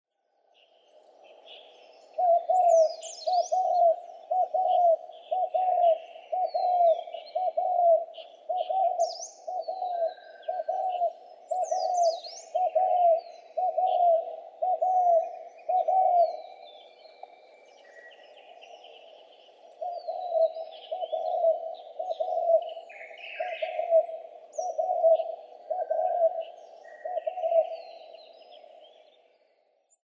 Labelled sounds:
Spotted Dove (Spilopelia chinensis)
- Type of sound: song
- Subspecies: chinensis
- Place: Tianlin Community, Shanghai, China
- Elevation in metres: 10
- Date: 2022-04-30 05:30